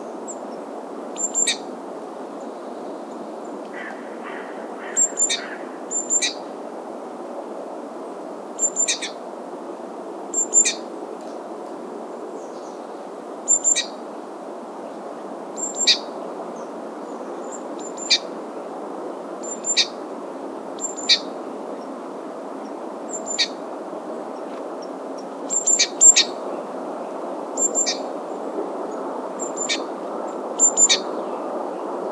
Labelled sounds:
Great Tit (Parus major)
- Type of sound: call